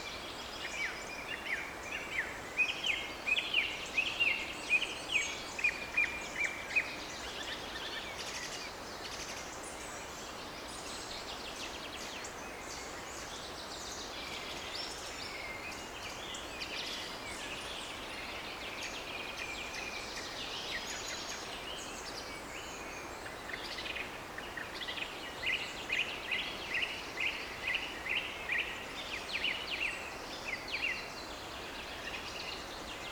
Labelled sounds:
Song Thrush (Turdus philomelos)
- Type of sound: song